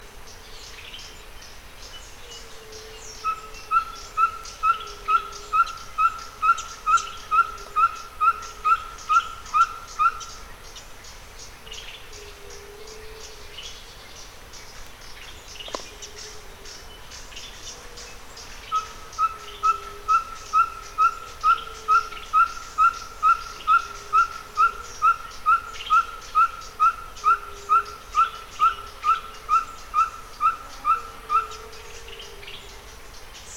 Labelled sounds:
Ferruginous Pygmy Owl (Glaucidium brasilianum)
- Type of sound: song
- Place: Pluma Hidalgo, Oaxaca, Mexico
- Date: 2001-03-14 10:00
- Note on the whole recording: ID certainty 80%. (Archiv. tape 122 side B track 34 seq. A)